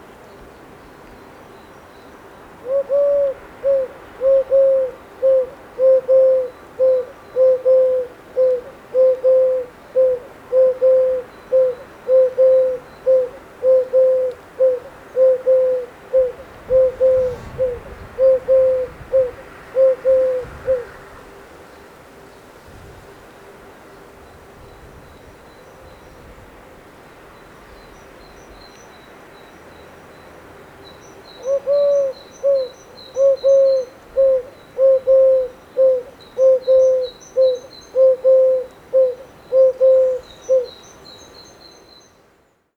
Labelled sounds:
Eurasian Collared Dove (Streptopelia decaocto)